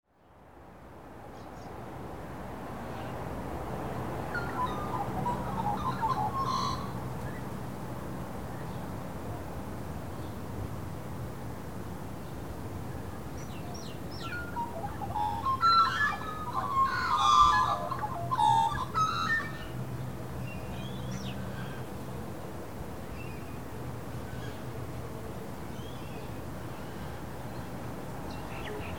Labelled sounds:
Australian Magpie (Gymnorhina tibicen)
- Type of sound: call, song
- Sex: female, male
- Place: Elizabeth Street, Coburg, near the Merri Creek, Melbourne, Australia
- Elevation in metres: 50
- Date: 2019-09-08 11:00
- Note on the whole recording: Three Magpies on a tall monkey puzzle tree near the Merri Creek, Coburg. Not sure if both male and female. They came and went for about 40mins, the tree is usually the lookout post of the Little Ravens. In Woi wurrung, the language of the traditional owners of this part of Melbourne the Wurundjeri people, Australian Magpies are known as Barrawarn. Translation by Wurundjeri Elder Auntie Gail Smith